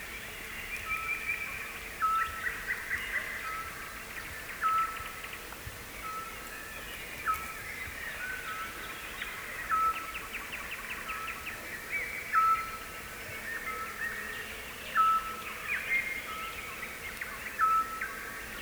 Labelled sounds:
Eurasian Scops Owl (Otus scops)
- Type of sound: song